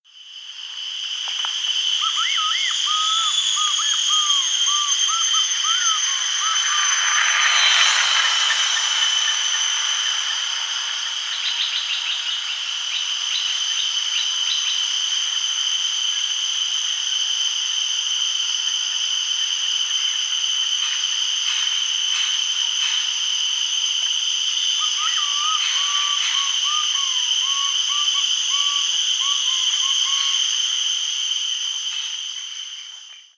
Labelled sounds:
Cinnamon-headed Green Pigeon (Treron fulvicollis)
- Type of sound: song
- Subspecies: fulvicollis
- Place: Singapore
- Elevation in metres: 0
- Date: 2020-11-26 09:30